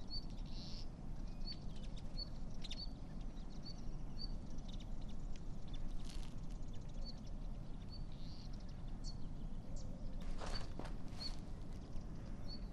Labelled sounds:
Moussier's Redstart (Phoenicurus moussieri)